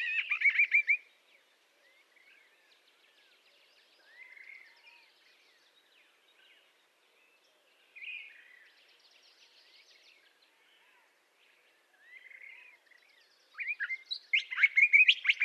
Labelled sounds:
Curve-billed Thrasher (Toxostoma curvirostre)
- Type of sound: song